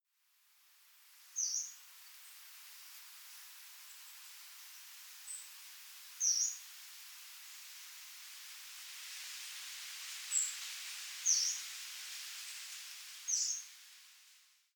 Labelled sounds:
Yellow-browed Warbler (Phylloscopus inornatus)
- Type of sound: call
- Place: Dorpszicht, De Cocksdorp, Netherlands
- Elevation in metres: 0
- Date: 2015-09-28 11:12